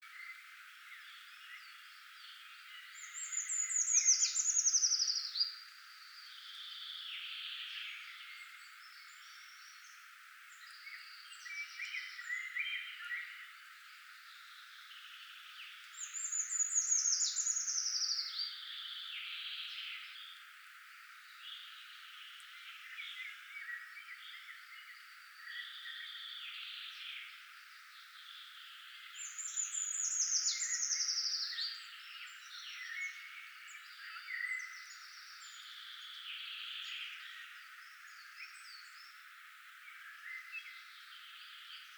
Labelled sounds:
Eurasian Treecreeper (Certhia familiaris)
- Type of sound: song
- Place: Iłowo-Osada (near Gmina Iłowo-Osada), Działdowo County, Warmińsko-mazurskie, Poland
- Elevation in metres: 170
- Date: 2013-05-26 09:30